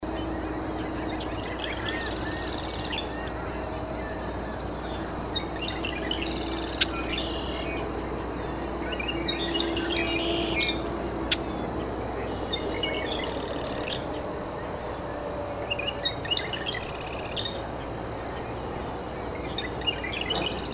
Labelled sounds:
Marsh Wren (Cistothorus palustris)
- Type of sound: call, song
- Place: United States Robert K. Rees State Park, New Port Richey, Pasco, Florida, United States
- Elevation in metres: 0
- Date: 2013-04-03 08:00